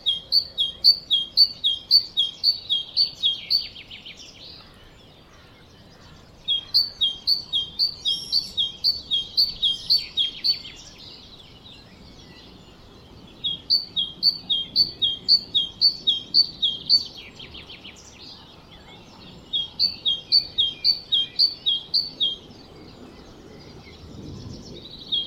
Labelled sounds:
Great Tit (Parus major)
- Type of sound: song